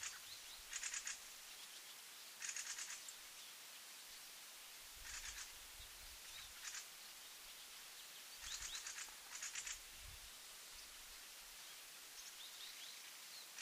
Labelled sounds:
Mistle Thrush (Turdus viscivorus)